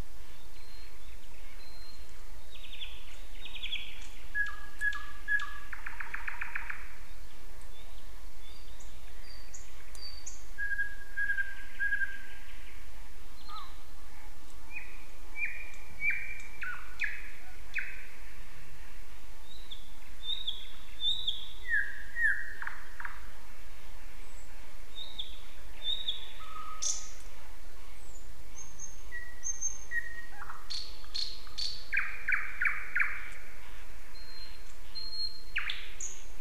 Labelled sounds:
Thrush Nightingale (Luscinia luscinia)
- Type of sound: song